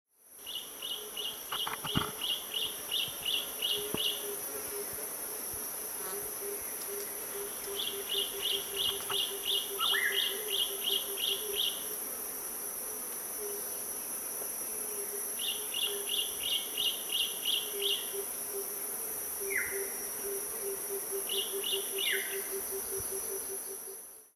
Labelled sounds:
Buff-throated Apalis (Apalis rufogularis)
- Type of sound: song
- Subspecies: nigrescens
- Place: Nykaweri Forest, Narok County, Kenya
- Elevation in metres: 1800
- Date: 2017-11-30 10:30